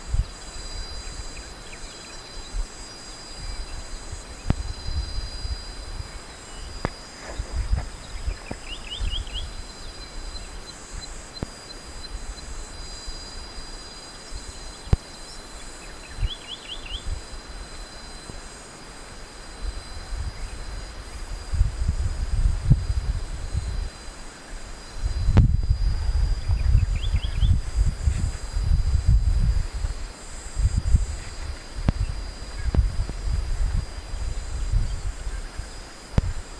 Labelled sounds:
African Yellow Warbler (Iduna natalensis)
- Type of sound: song